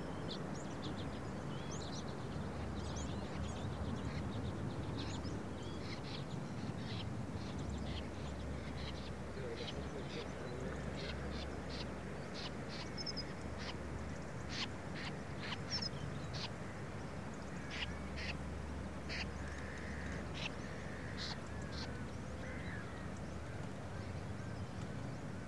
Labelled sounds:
Lesser Redpoll (Acanthis cabaret)
- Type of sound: flight call